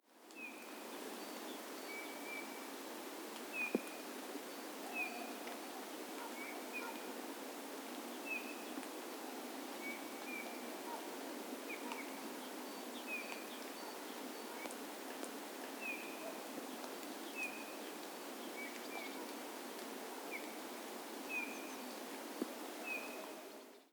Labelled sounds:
Eurasian Bullfinch (Pyrrhula pyrrhula)
- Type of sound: call
- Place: Tychy, Tychy, śląskie, Poland
- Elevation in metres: 260
- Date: 2019-02-03 11:00